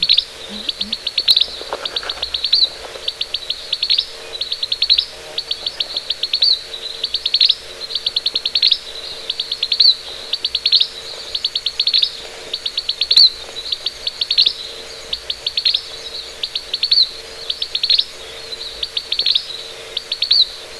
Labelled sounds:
Black-capped Flycatcher (Empidonax atriceps)
- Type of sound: dawn song